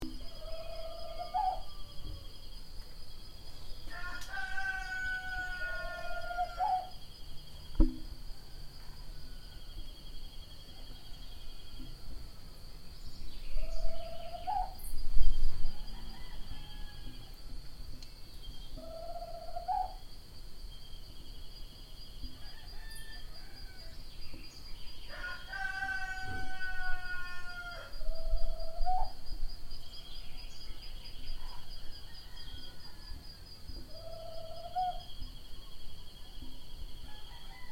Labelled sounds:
Tropical Screech Owl (Megascops choliba)
- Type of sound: song
- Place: Ebejico, Ebéjico, Antioquia, Colombia
- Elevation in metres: 1100
- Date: 2017-06-30 05:30
- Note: Heard in forest edge near to the hostal early in the morning probably from canopy?. I culd not estimate recording distance , but my best guess is probably 5 meters